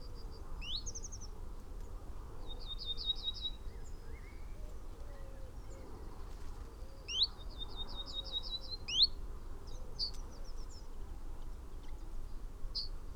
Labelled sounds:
Common Chiffchaff (Phylloscopus collybita)